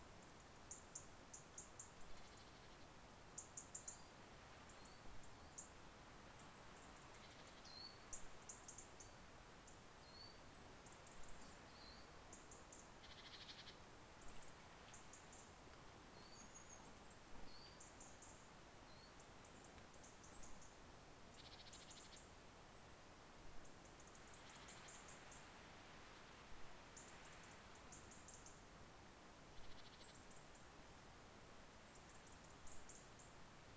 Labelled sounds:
European Robin (Erithacus rubecula)
- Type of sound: call
- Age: adult
- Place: Kinloch, Isle of Rum, Scotland, United Kingdom
- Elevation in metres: 10
- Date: 2021-11-11 09:14